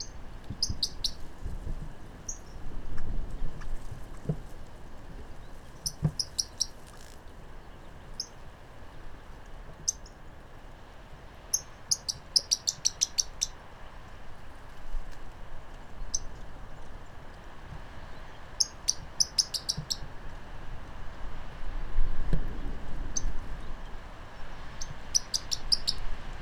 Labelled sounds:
Pyrrhuloxia (Cardinalis sinuatus)
- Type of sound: call
- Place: General Bravo, Nuevo León, Mexico
- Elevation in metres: 260
- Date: 2017-07-20 10:00
- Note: wildtronics mono amplified TAscam DR05 windy morning